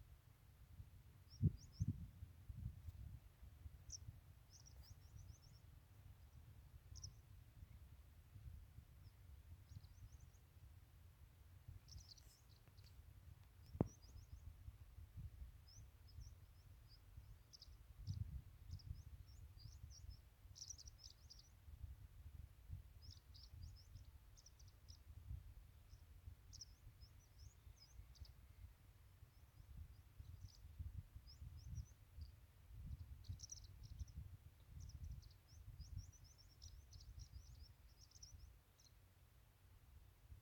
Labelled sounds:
Horned Lark (Eremophila alpestris)